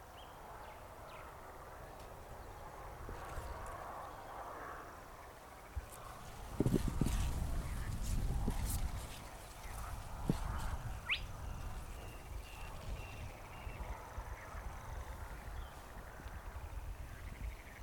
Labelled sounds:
Spotted Crake (Porzana porzana)
- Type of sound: song